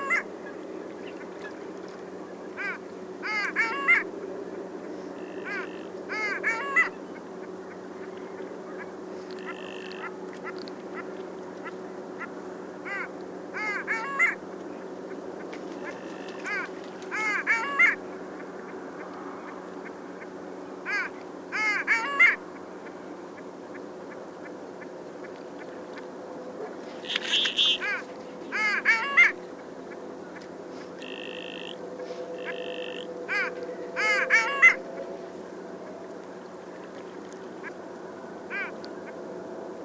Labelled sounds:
Long-tailed Duck (Clangula hyemalis)
- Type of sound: call